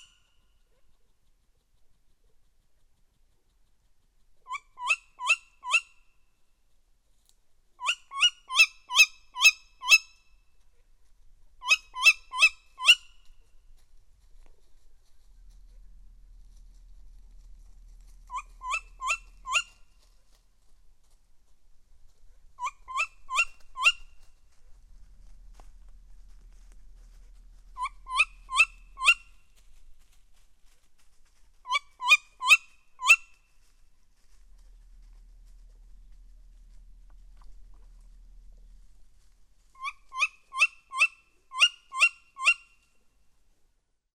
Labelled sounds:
Tawny Owl (Strix aluco)
- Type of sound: call